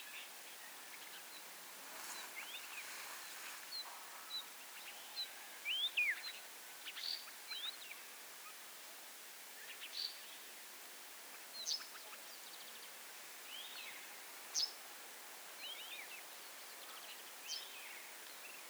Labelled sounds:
Graceful Prinia (Prinia gracilis)
- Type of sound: call